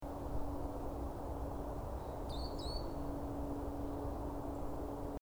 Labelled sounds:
Coal Tit (Periparus ater)
- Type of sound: call
- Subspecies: britannicus
- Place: Great Britain, Rutland, England, United Kingdom
- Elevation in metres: 100
- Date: 2020-01-27 09:30
- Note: Call from bird foraging in canopy